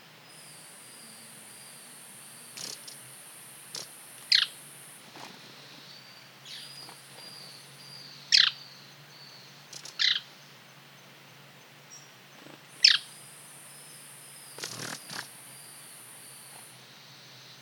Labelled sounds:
White-bearded Manakin (Manacus manacus)
- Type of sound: call